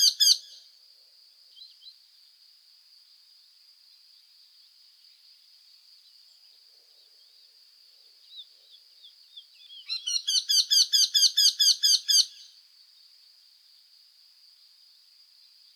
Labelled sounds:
Eurasian Wryneck (Jynx torquilla)
- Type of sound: song